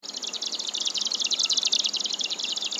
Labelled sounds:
Marsh Grassbird (Helopsaltes pryeri)
- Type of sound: song
- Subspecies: pryeri
- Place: Watarase Retarding Basin, Tochigi Prefecture, Japan
- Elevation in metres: 20
- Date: 2017-07-01 09:11